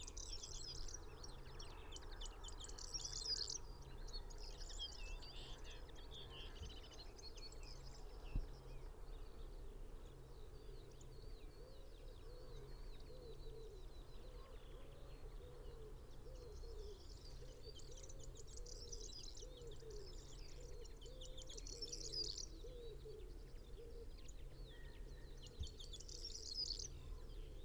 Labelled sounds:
Corn Bunting (Emberiza calandra)
- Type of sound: song
- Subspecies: calandra
- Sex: male
- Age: adult
- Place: Ryedale District (near West Lutton), North Yorkshire, England, United Kingdom
- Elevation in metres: 90
- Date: 2022-03-25 06:34